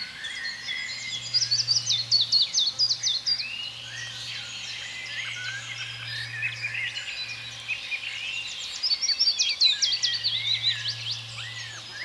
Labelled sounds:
Willow Warbler (Phylloscopus trochilus)